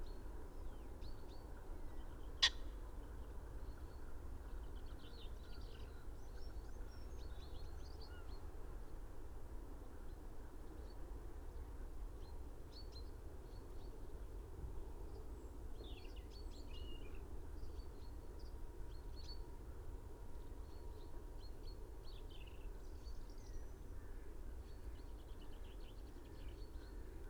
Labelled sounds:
Common Pheasant (Phasianus colchicus)
- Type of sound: call